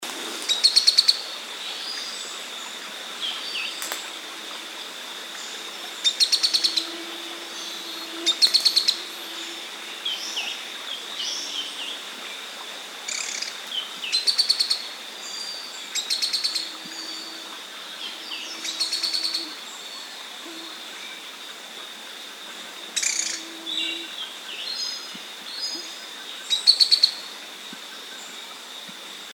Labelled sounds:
Fork-tailed Tody-Tyrant (Hemitriccus furcatus)
- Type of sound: call
- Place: Balbina forest, Bandeira, MG, Brazil
- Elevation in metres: 710
- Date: 2007-09-23 07:26
- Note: Two different vocalizations. Aprart from the typical call, it gives a rapid churr at 13.0s and 22.9s